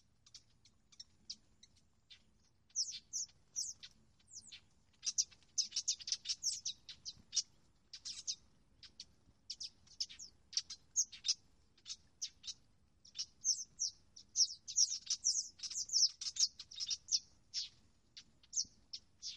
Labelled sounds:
Black-headed Weaver (Ploceus melanocephalus)